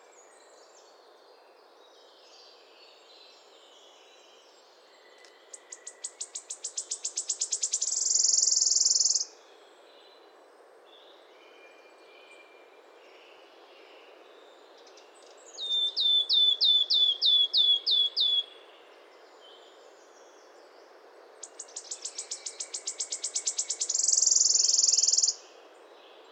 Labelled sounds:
Wood Warbler (Phylloscopus sibilatrix)
- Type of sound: song